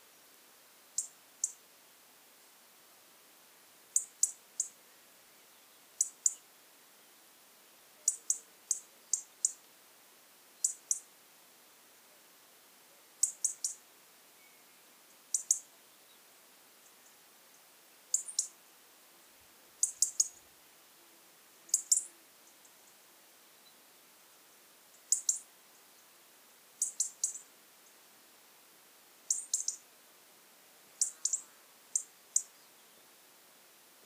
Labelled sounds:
European Robin (Erithacus rubecula)
- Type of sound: call
- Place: Marmelete, Monchique, Faro, Portugal
- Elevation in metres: 150
- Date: 2020-11-10 10:00